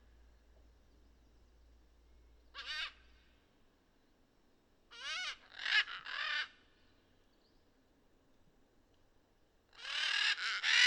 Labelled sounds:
Military Macaw (Ara militaris)
- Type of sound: call